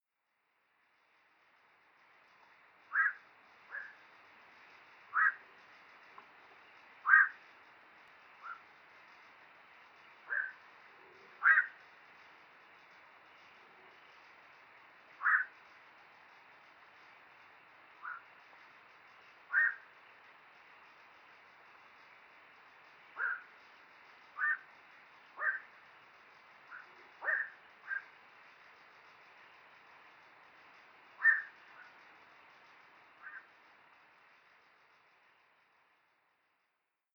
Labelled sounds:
Black-crowned Night Heron (Nycticorax nycticorax)
- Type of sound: flight call
- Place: Área Metropolitana de Sevilla (near Isla Mayor), Sevilla, Andalucía, Spain
- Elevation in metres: 0
- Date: 2018-08-04 01:38
- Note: 3 or 4 birds flying over